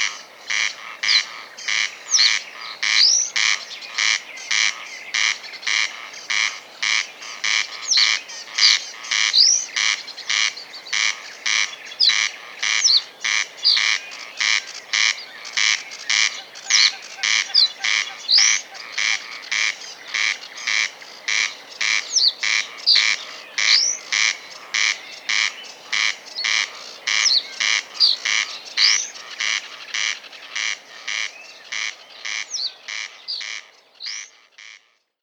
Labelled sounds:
Corn Crake (Crex crex)
- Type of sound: song